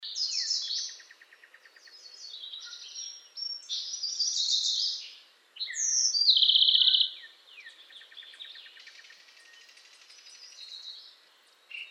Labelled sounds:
American Yellow Warbler (Setophaga aestiva)
- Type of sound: song
- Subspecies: sonorana
- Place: San Bernardino National Wildlife Refuge, Cochise County, Arizona, United States
- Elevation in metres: 1100
- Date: 2015-05-17 09:23